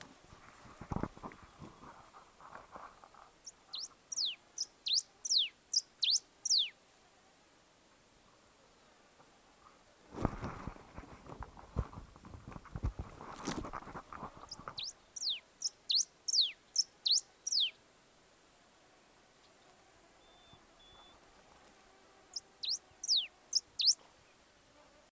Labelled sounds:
Black-and-rufous Warbling Finch (Poospiza nigrorufa)
- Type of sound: song